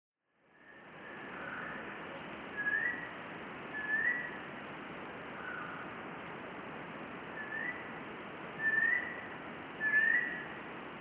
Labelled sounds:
Dwarf Koel (Microdynamis parva)
- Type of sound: song
- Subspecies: parva
- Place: Kota Waisai, Kabupaten Raja Ampat, Papua Barat, Indonesia
- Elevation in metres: 30
- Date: 2019-08-19 07:30